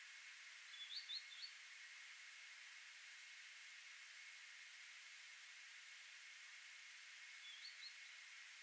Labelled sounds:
Green Sandpiper (Tringa ochropus)
- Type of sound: nocturnal flight call
- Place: Montpellier, Hérault, Languedoc-Roussillon, France
- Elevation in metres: 50
- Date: 2020-03-23 04:00
- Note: NFC - High Pass Filter